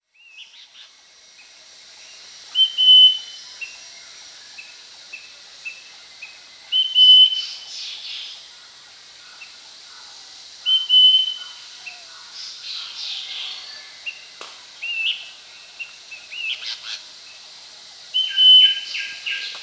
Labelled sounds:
Rufous-winged Philentoma (Philentoma pyrhoptera)
- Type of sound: song
- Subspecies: pyrhoptera
- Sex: male
- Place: Tham Jia Substation, Khlong Saeng Wildlife Sanctuary, Suratthani Province, Thailand
- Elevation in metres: 140
- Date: 2016-05-09 06:35
- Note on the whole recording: Handsome bird, reminded me of the tri-coloured Thai flag